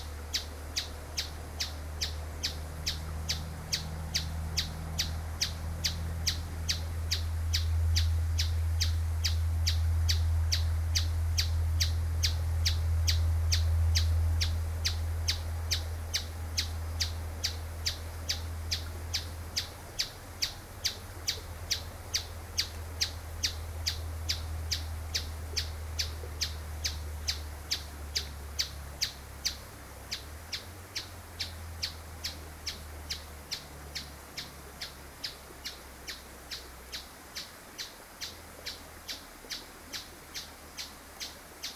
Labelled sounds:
Rock Tapaculo (Scytalopus petrophilus)
- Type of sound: song